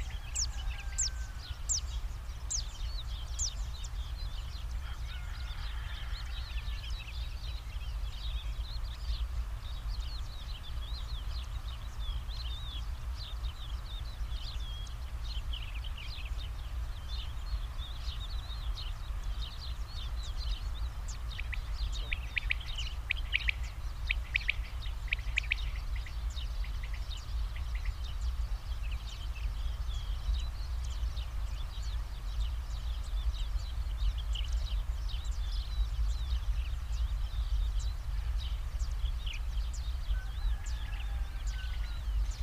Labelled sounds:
Common Quail (Coturnix coturnix)
- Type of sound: song